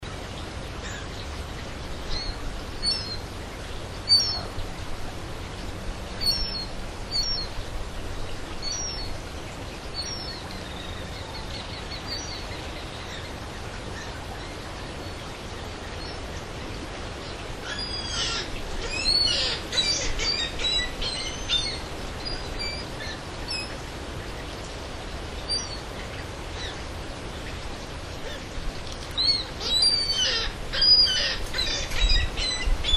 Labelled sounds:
Short-billed Gull (Larus brachyrhynchus)
- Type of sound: call, long call
- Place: Witty's Lagoon, Metchosin, Vancouver Island, BC, Canada
- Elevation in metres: 10
- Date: 2014-02-08 12:00